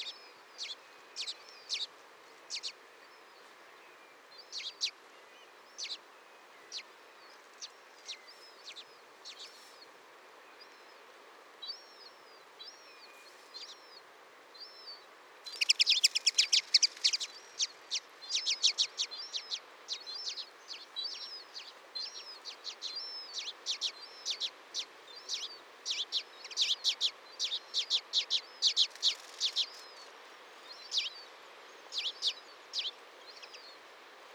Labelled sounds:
Common Linnet (Linaria cannabina)